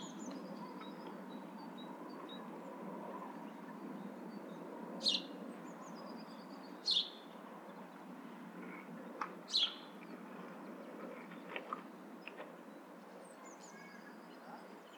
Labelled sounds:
House Sparrow (Passer domesticus)
- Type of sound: call